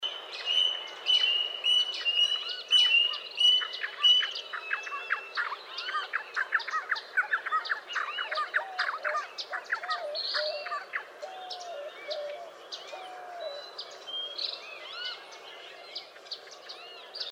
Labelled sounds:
Giant Wren (Campylorhynchus chiapensis)
- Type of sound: call
- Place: nr Puerto Arista, Chiapas, Mexico
- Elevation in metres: 10
- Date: 2015-03-30 08:58
- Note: not seen; third group recorded